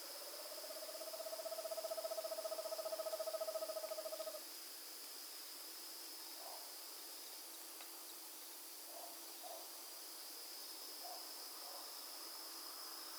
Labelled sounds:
Long-tufted Screech Owl (Megascops sanctaecatarinae)
- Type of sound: song